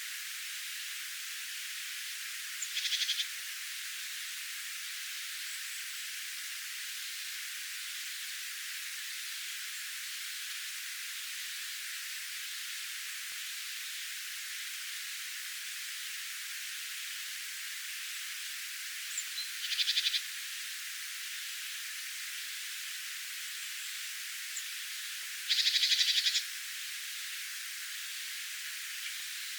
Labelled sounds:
Great Tit (Parus major)
- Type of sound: alarm call